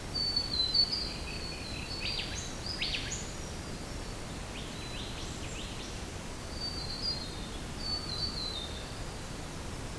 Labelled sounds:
Scarlet Myzomela (Myzomela sanguinolenta)
- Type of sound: song
- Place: Woondum National Park, Australia
- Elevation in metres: 100
- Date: 2015-09-13 06:24
- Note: Habitat: Eucalyptus grandis and/or E. saligna tall open forest +/- vine forest understorey. Other canopy species include E. microcorys, E. acmenoides, Lophostemon confertus, E. siderophloia, E. propinqua, Corymbia intermedia. Occurs in wet gullies. Song at 2s and again at 2.9s. Two syllables. First syllable has two elements. First element rises from 1.3 kHz to 4.7 kHz. Second element falls from 4.7 kHz to 1.3 kHz